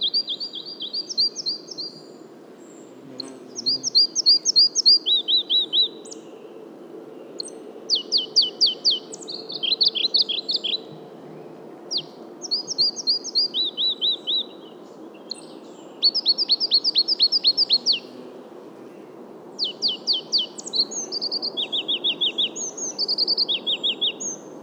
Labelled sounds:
Pallas's Leaf Warbler (Phylloscopus proregulus)
- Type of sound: song